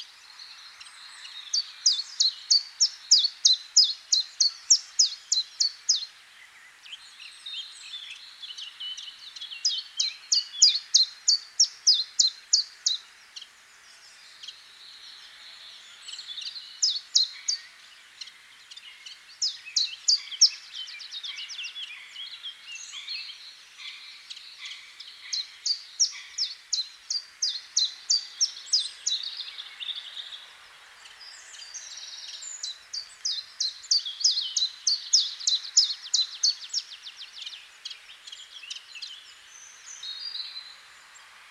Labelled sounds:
Common Chiffchaff (Phylloscopus collybita)
- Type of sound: song